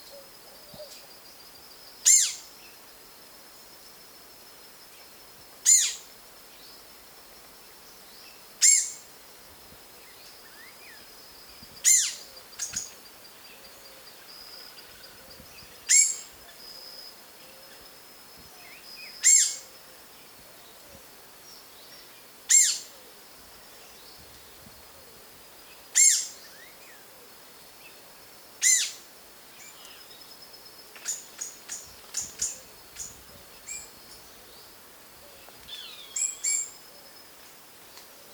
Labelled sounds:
Black-throated Grosbeak (Saltator fuliginosus)